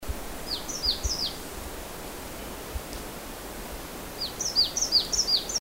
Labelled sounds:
Coal Tit (Periparus ater)
- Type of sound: song
- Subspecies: melanolophus
- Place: Rhododendron forest, Vinyak, Uttarakhand, India
- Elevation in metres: 200
- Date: 2011-03-03